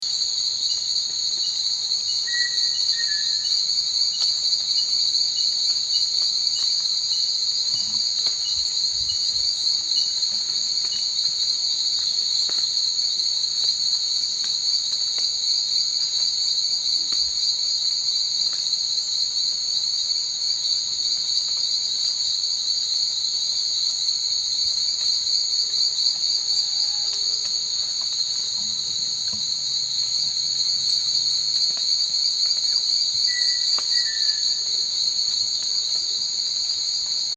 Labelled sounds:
Black-faced Antthrush (Formicarius analis)
- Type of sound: song
- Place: Asa Wright Nature Center, Trinidad & Tobago
- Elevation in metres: 440
- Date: 2018-07-28 13:30